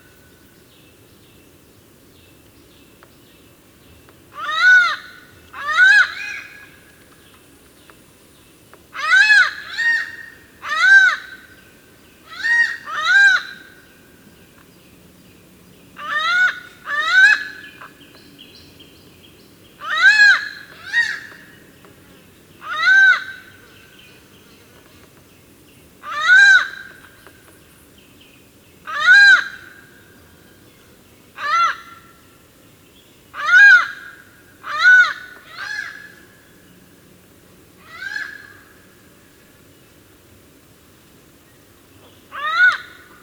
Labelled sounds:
Malabar Grey Hornbill (Ocyceros griseus)
- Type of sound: call